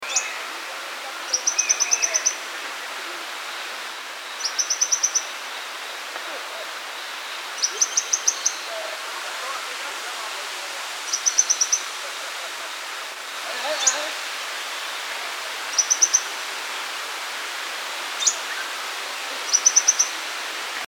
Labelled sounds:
Fork-tailed Sunbird (Aethopyga christinae)
- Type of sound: call
- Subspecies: latouchii
- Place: Fuzhou Forest Park, Fuzhou, Fujian Province, China
- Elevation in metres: 70
- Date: 2016-05-13 11:44